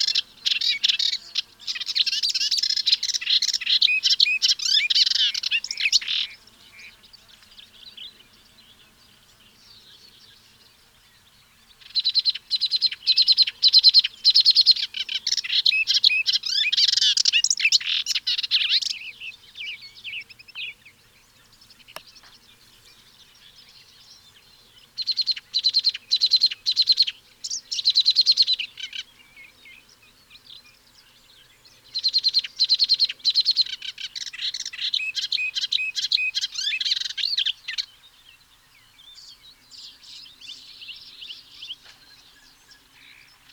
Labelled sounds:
Melodious Warbler (Hippolais polyglotta)
- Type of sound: song